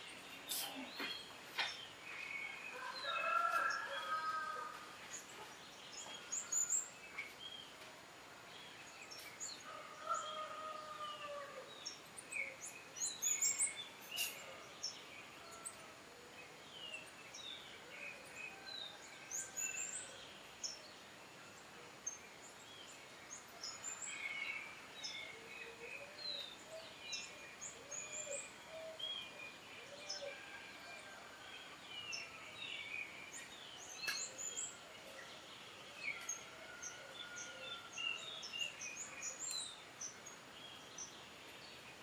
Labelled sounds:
Crowned Slaty Flycatcher (Griseotyrannus aurantioatrocristatus)
- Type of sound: song